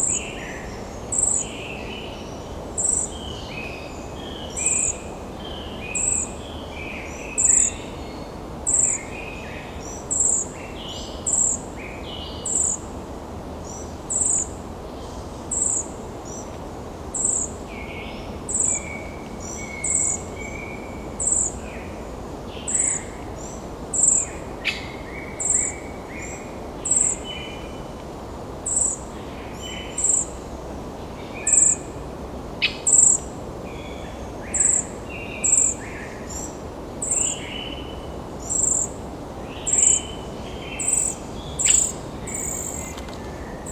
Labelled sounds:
Collared Flycatcher (Ficedula albicollis)
- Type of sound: begging call